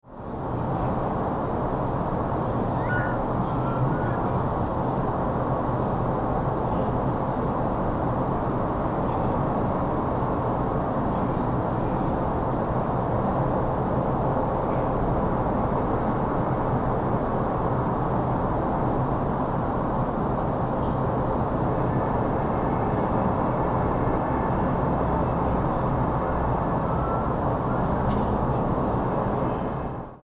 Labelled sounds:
Red-throated Loon (Gavia stellata)
- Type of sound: flight call, nocturnal flight call
- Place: Pihlajamäki, Helsinki, Uusimaa, Finland
- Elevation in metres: 40
- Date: 2019-10-21 21:10